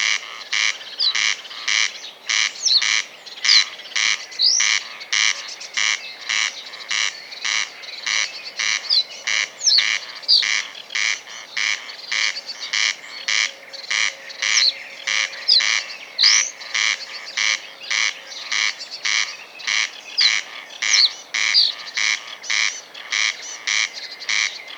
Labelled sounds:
Corn Crake (Crex crex)
- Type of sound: song